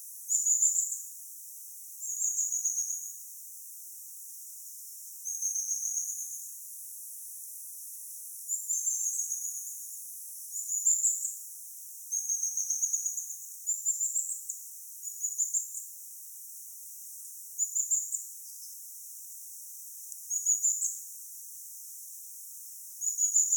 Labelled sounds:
Common Sunbird-Asity (Neodrepanis coruscans)
- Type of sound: call